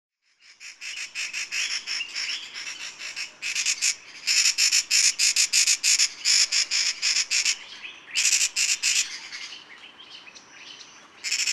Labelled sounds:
Blackcap Babbler (Turdoides reinwardtii)
- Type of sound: call, song
- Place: Serrekunda, Kanifing Municipal Council, Banjul, Gambia
- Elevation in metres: 0
- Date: 2018-06-18 06:30
- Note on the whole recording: Chorus and calls